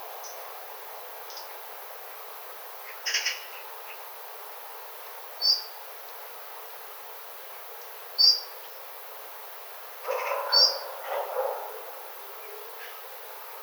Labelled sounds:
Semicollared Flycatcher (Ficedula semitorquata)